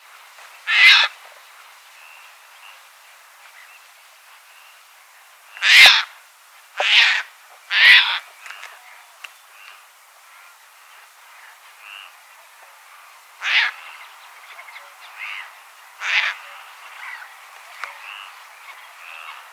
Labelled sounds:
Caspian Tern (Hydroprogne caspia)
- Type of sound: flight call, nocturnal flight call
- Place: Vauvert, Gard, Occitanie, France
- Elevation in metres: 0
- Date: 2017-04-29 22:00
- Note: Vagrants in night migration !